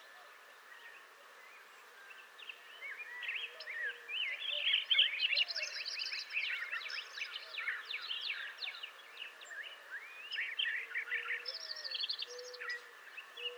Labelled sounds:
Lincoln's Sparrow (Melospiza lincolnii)